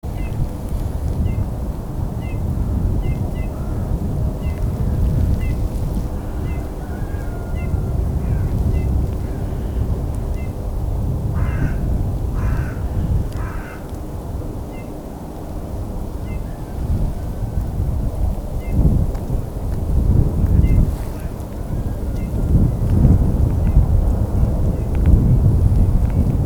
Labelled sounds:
Eurasian Bullfinch (Pyrrhula pyrrhula)
- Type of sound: call
- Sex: female
- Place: Urzhumka, Zvenigovsky District, Mari El Republic, Russian Federation
- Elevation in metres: 60
- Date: 2014-02-15 10:30